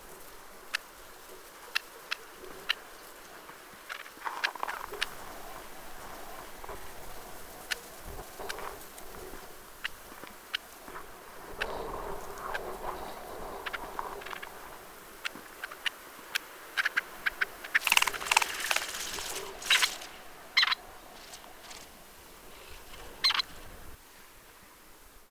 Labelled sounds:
Grey Partridge (Perdix perdix)
- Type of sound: call